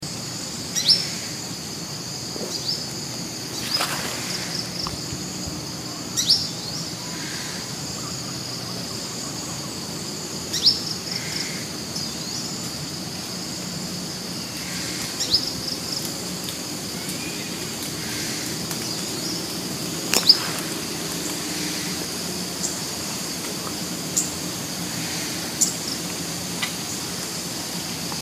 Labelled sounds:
Brown-throated Sunbird (Anthreptes malacensis)
- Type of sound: call
- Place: Island Yoga Retreat Center, Ko Yao Noi Island, Thailand
- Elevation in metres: 10
- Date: 2016-02-11 08:24
- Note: Recorded with iPhone 4s. Signal amplified significantly